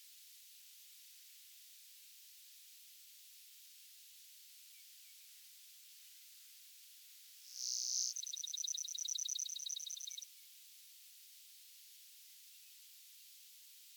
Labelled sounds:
Brewer's Sparrow (Spizella breweri)
- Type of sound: song